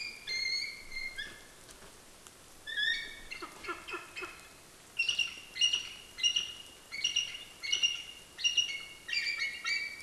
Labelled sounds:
Bald Eagle (Haliaeetus leucocephalus)
- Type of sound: call